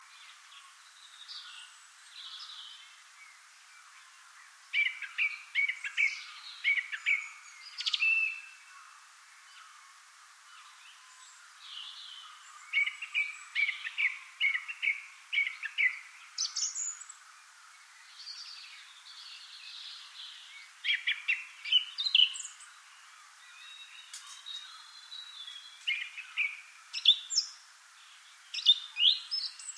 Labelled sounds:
Song Thrush (Turdus philomelos)
- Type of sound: song
- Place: Hansmyra, Straumsbukta, Norway
- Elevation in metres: 90
- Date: 2016-04-24 03:00
- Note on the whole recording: Recorded over-night 14 meter up in spruce tree plantation. Zoom H5 and telinga stereo x-pro PIP 3.5mm